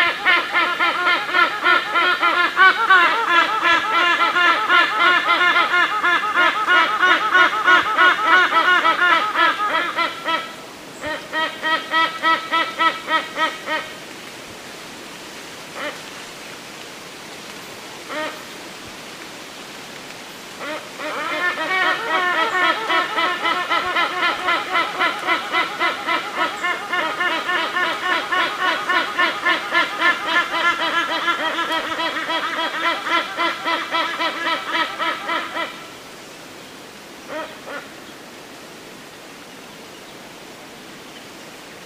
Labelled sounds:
Silvery-cheeked Hornbill (Bycanistes brevis)
- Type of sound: call